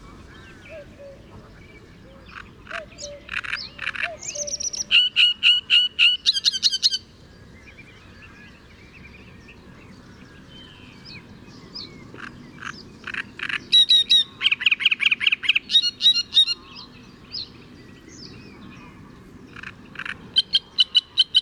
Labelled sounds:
Great Reed Warbler (Acrocephalus arundinaceus)
- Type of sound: song